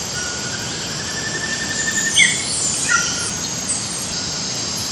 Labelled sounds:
Greyish Mourner (Rhytipterna simplex)
- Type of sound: song
- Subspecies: frederici
- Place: Manaus, Amazonas, Brazil
- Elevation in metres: 110
- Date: 2019-07-31 9:12